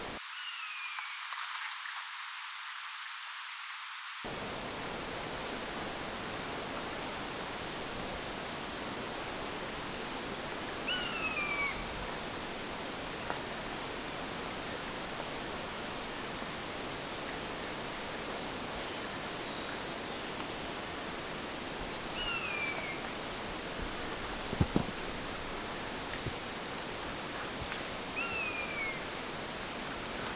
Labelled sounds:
Mountain Buzzard (Buteo oreophilus)
- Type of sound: call
- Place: Nyamigado camp (and day trips from here), Mafwemiro forest, Mpwapwa, Dodoma Region, Tanzania
- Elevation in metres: 2008
- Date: 2019-06-15 10:11